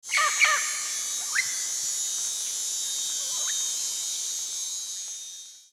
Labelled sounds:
Blue-cheeked Amazon (Amazona dufresniana)
- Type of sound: flight call
- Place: Régina, grande Montagne tortue Bélizon, French Guiana
- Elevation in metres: 250
- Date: 2010-09-22